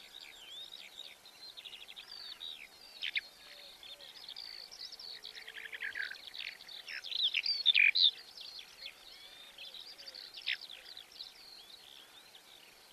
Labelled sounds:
Eurasian Skylark (Alauda arvensis)